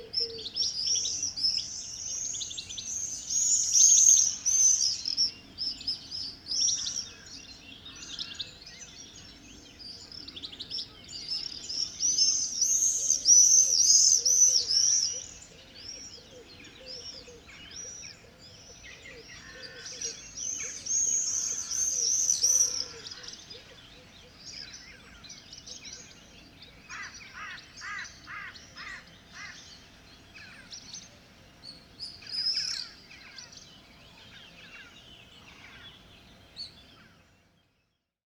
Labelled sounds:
Common Swift (Apus apus)
- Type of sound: flight call